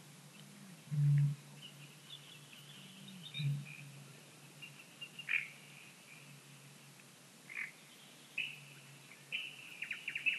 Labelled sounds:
Water Rail (Rallus aquaticus)
- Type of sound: song